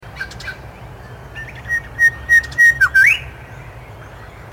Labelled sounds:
Grey Shrikethrush (Colluricincla harmonica)
- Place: Parkville, Victoria, Australia
- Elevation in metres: 10
- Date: 2021-08-19 09:00